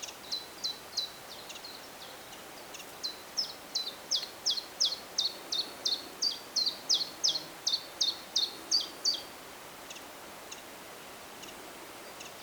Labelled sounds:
Common Chiffchaff (Phylloscopus collybita)
- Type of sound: song